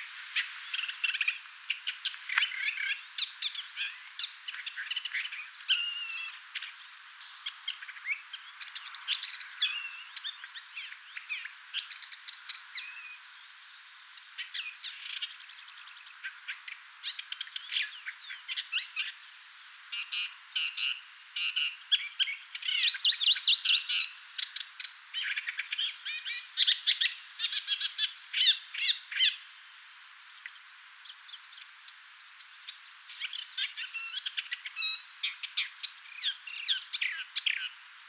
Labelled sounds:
Thick-billed Warbler (Arundinax aedon)
- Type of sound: song